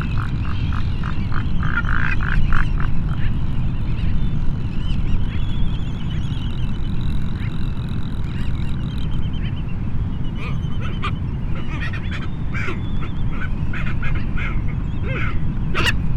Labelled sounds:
Red-tailed Tropicbird (Phaethon rubricauda)
- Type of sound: call